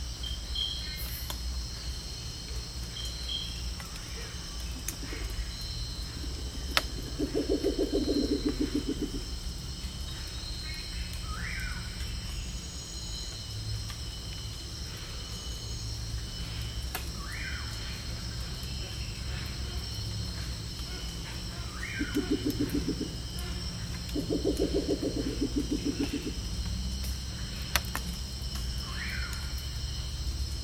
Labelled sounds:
Spectacled Owl (Pulsatrix perspicillata)
- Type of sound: song